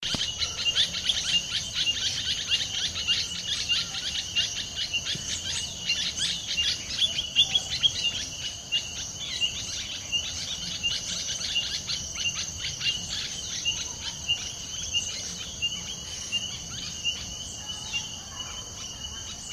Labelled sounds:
Dark-capped Bulbul (Pycnonotus tricolor)
- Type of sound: alarm call, call
- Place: Xanadu Farm, Lusaka, Zambia
- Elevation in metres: 1300
- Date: 2012-12-25 18:30
- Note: the most common bird in the area, especially associated with human settlement and farming areas. This recording includes several birds mobbing a Spotted Eagle Owl. Tree frogs in the background